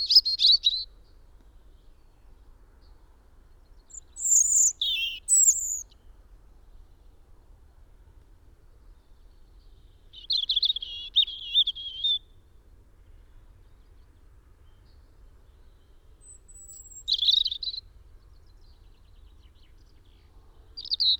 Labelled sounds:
European Robin (Erithacus rubecula)
- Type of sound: song